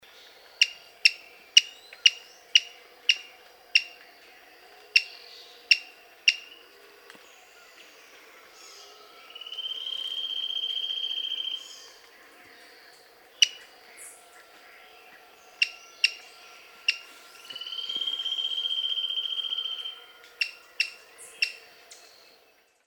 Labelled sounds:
Helmeted Pygmy Tyrant (Lophotriccus galeatus)
- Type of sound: call
- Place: Serra dos Carajás. Águas Claras, Brazil
- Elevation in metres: 390
- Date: 2005-10-26 06:10